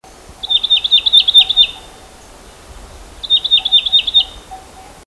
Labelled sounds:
Rufous-vented Tit (Periparus rubidiventris)
- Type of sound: song
- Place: Singhalila NP, Darjeeling, India
- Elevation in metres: 3600
- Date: 2009-05-04